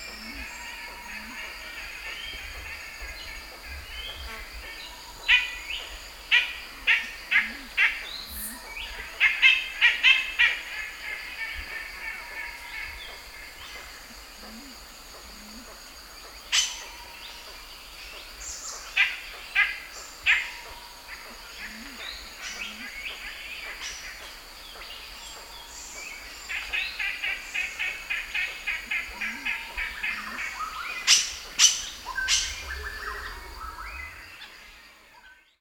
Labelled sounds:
White-throated Bulbul (Alophoixus flaveolus)